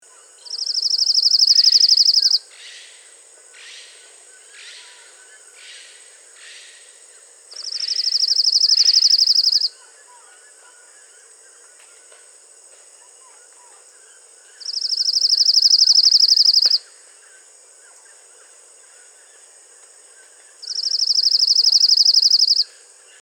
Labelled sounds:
Tooth-billed Wren (Odontorchilus cinereus)
- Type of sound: song
- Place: Cristalino Jungle Lodge, MT, Brazil
- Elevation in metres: 250
- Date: 2009-09-02 17:00